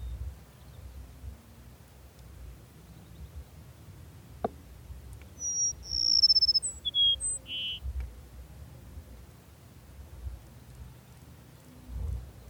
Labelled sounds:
Cassin's Sparrow (Peucaea cassinii)
- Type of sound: song